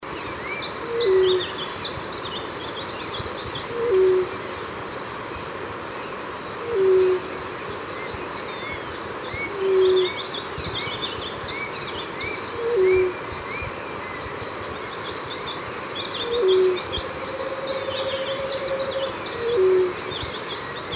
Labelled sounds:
White-throated Quail-Dove (Zentrygon frenata)
- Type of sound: song
- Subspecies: subgrisea
- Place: Loja: Celica mts: E Alamor: Tierra Colorada, Ecuador
- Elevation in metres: 1650
- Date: 1991-02-10 7:00